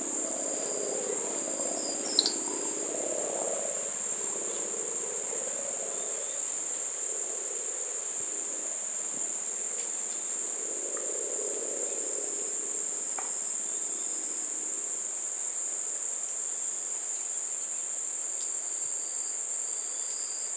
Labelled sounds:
Amazonian Black Tyrant (Knipolegus poecilocercus)
- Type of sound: song
- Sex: male
- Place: Reserva Natural Palmarí, Rio Javarí, AM, Brazil
- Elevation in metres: 79
- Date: 2020-10-05 10:00
- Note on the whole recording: Same ind. as XC594564